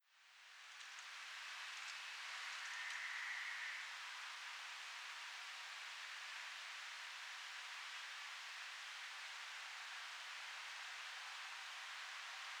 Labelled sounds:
Western Barn Owl (Tyto alba)
- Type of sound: nocturnal flight call
- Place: Middelfart, Denmark
- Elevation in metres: 10
- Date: 2020-04-12 02:21
- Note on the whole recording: 3 calls: 0:02.5, 0:33.5 and 1:03.5 (loudest). Unknown if local or migrating. Nevertheless a local rarity here